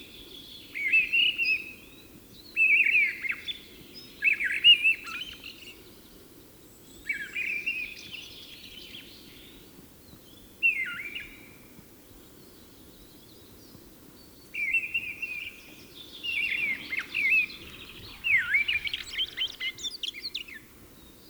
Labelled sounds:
Mistle Thrush (Turdus viscivorus)
- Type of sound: song